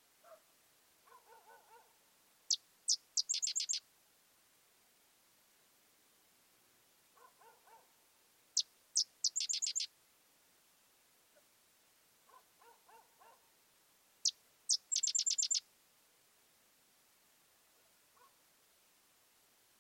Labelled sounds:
Sedge Wren (Cistothorus stellaris)
- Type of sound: song